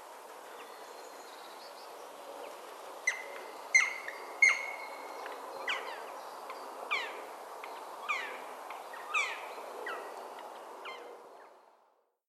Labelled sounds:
Black Woodpecker (Dryocopus martius)
- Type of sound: call